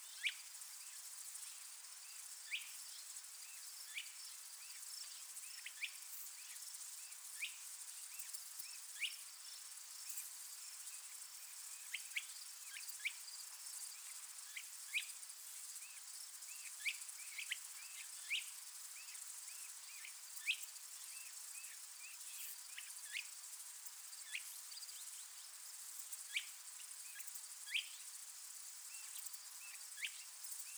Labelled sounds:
Brown-crested Flycatcher (Myiarchus tyrannulus)
- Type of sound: call